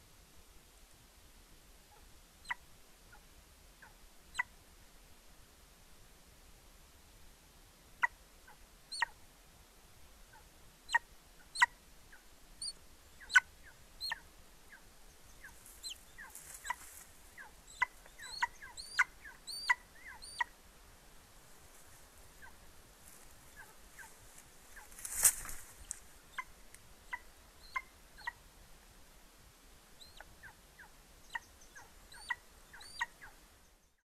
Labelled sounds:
Golden Eagle (Aquila chrysaetos)
- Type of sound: call